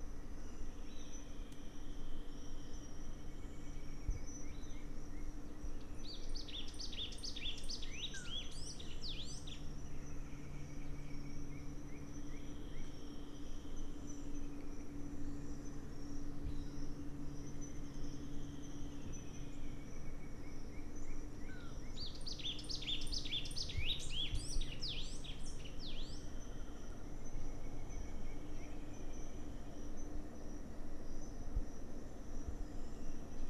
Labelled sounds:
Grey-headed Tanager (Eucometis penicillata)
- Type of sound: song